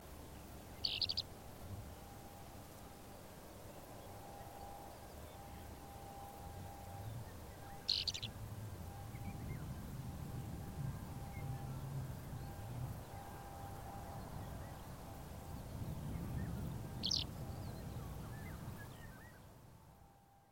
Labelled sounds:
Greater Short-toed Lark (Calandrella brachydactyla)
- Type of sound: call, flight call
- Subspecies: brachydactyla
- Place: Réserve Naturelle des Coussouls de Crau, Saint Martin de Crau, Provence, France
- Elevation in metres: 20
- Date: 2020-07-08 08:00